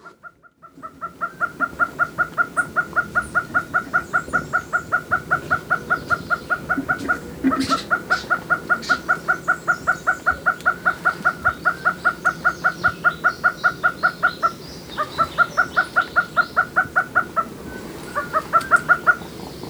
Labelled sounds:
Utcubamba Tapaculo (Scytalopus intermedius)
- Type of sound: song
- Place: Cresta San Lorenzo, Amazonas, Peru
- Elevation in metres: 3100
- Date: 2022-11-17 08:00